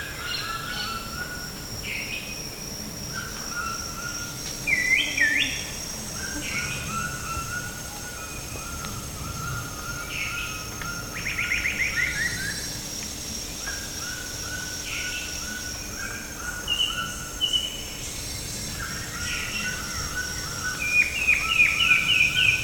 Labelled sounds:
Lawrence's Thrush (Turdus lawrencii)